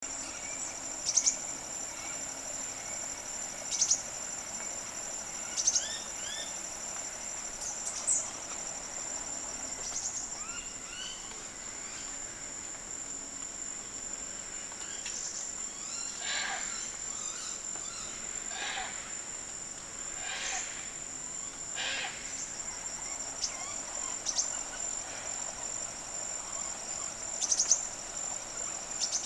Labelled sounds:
Crimson Sunbird (Aethopyga siparaja)
- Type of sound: call
- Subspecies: siparaja
- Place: Rainforest Discovery Center, Sepilok, Sabah, Borneo, Malaysia
- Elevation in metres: 30
- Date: 2009-10-14 06:45